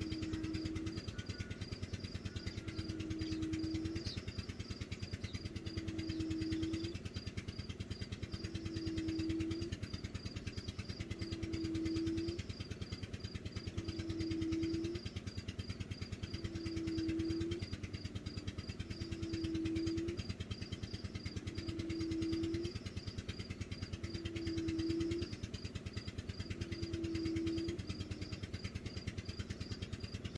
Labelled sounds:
Common Buttonquail (Turnix sylvaticus)
- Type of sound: song